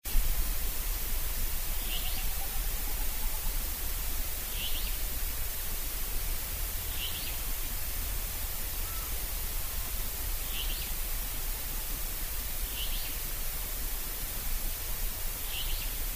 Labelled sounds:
Alder Flycatcher (Empidonax alnorum)
- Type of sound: song
- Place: Foam Lake No. 276 (near Margo), Division No. 10, Saskatchewan, Canada
- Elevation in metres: 550
- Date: 2013-06-25 03:00